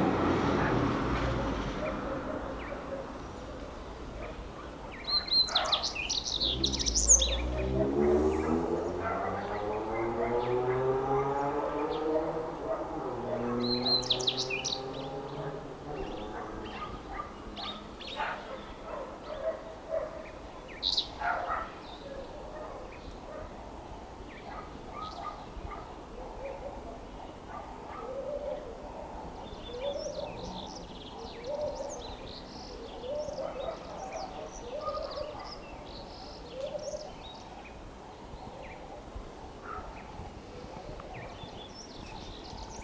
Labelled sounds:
Yellow Canary (Crithagra flaviventris)
- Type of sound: song